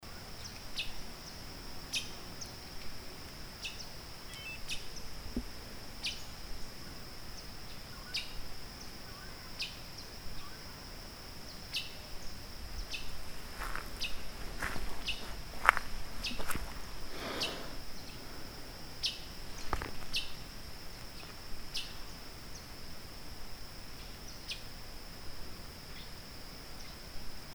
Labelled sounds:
Red Tanager (Piranga flava)
- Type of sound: song
- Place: Estancia La Aurora del Palmar, Ubajay, Entre Rios, Argentina
- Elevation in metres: 20
- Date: 2011-08-27 08:00